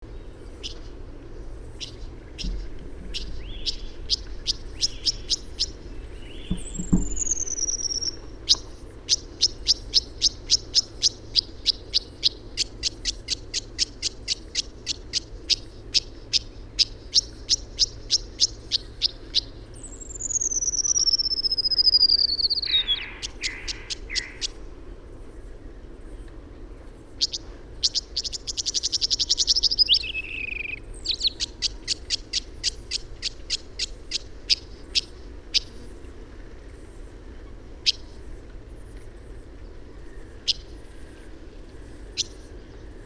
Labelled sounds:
Tawny Grassbird (Cincloramphus timoriensis)
- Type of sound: song
- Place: Alva, Queensland, Australia
- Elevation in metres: 10
- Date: 2011-11-03 05:00
- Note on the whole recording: zone to mangrove